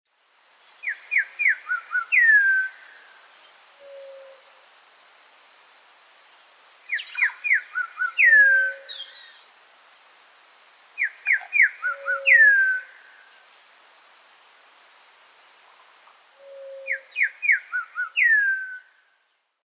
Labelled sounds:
Blue-grey Saltator (Saltator coerulescens)
- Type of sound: song
- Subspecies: azarae
- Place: Orellana: 'Yuturi Lodge', s-bank Río Napo, Ecuador
- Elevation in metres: 220